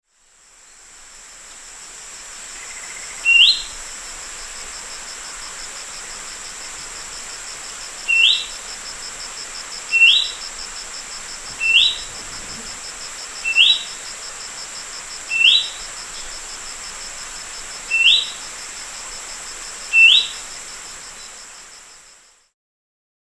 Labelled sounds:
Ferruginous Babbler (Pellorneum bicolor)
- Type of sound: call
- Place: SAFE project, Sabah, Borneo, Malaysia
- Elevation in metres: 400